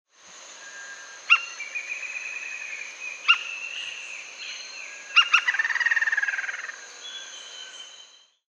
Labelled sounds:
Lineated Woodpecker (Dryocopus lineatus)
- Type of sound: call
- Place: Mozeskreek area, W Suriname, Suriname
- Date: 2014-03-10 07:30